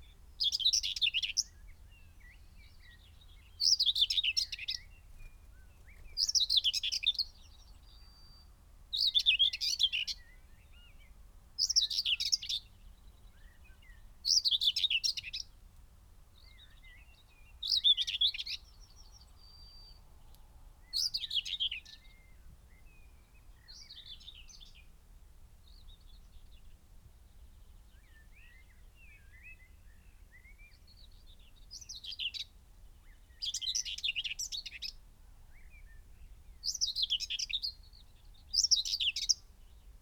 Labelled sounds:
Common Whitethroat (Curruca communis)
- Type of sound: song